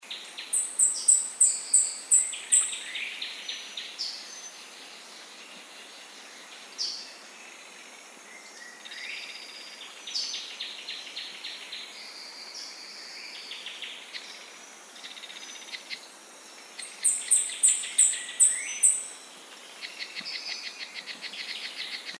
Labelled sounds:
Spectacled Tetraka (Xanthomixis zosterops)
- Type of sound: call
- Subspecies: zosterops
- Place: Masoala National Park, Madagascar
- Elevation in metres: 100
- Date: 2010-11-20 05:45